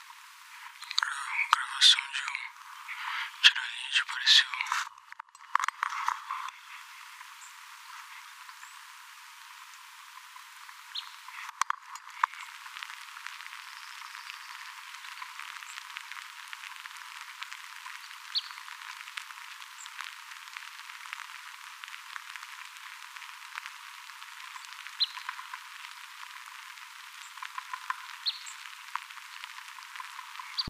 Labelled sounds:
Hammond's Flycatcher (Empidonax hammondii)
- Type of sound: call